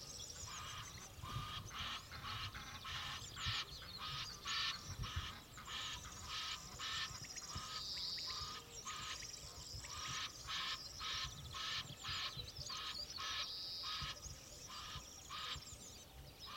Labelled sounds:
Egyptian Goose (Alopochen aegyptiaca)